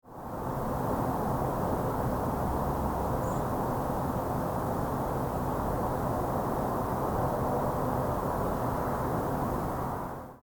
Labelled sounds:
Common Blackbird (Turdus merula)
- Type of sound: nocturnal flight call
- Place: Pihlajamäki, Helsinki, Uusimaa, Finland
- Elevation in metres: 40
- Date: 2019-10-28 05:29